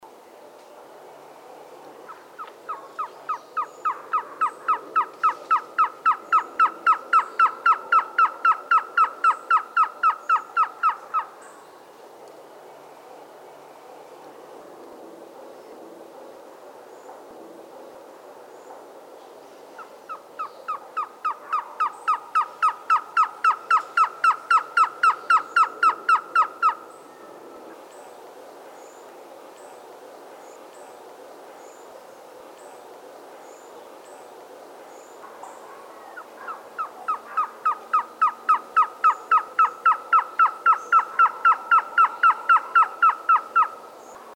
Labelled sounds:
Surucua Trogon (Trogon surrucura)
- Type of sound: song
- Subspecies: surrucura
- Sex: male
- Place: Serra da Cantareira State Park. São Paulo, Brazil
- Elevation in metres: 800
- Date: 2000-08-22 07:59